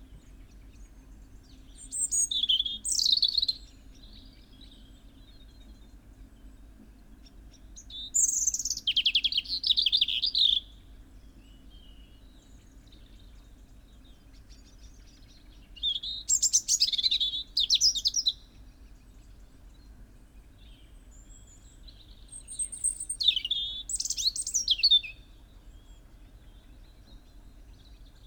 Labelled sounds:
European Robin (Erithacus rubecula)
- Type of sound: song